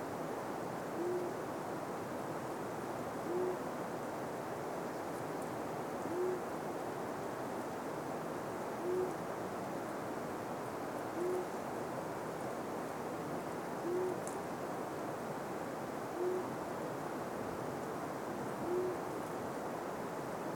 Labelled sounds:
Long-eared Owl (Asio otus)
- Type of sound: song